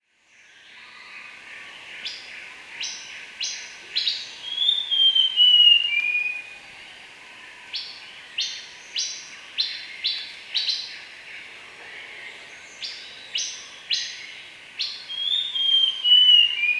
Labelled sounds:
Moustached Babbler (Malacopteron magnirostre)
- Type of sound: song
- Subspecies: magnirostre
- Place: Khlong Suan, Khlong Saeng Wildlife Sanctuary, Suratthani Province, Thailand
- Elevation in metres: 110
- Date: 2016-04-20 06:05